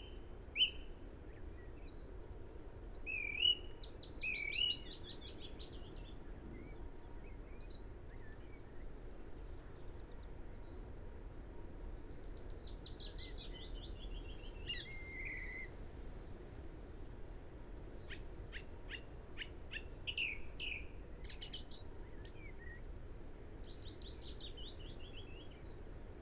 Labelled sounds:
Song Thrush (Turdus philomelos)
- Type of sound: song